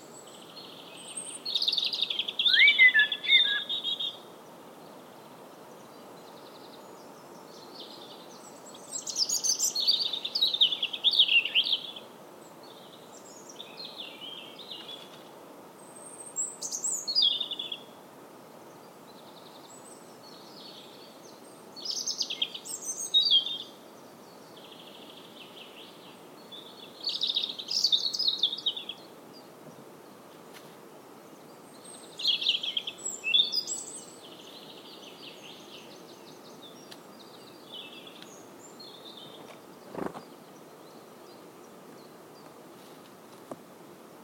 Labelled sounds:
European Robin (Erithacus rubecula)
- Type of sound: song